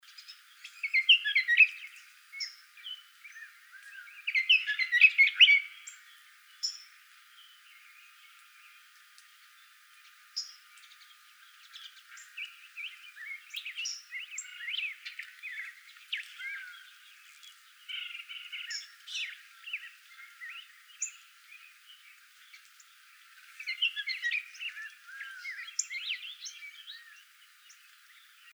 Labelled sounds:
Scott's Oriole (Icterus parisorum)
- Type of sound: song
- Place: Portal, Arizona, United States
- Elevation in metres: 1400
- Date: 2013-05-24 07:10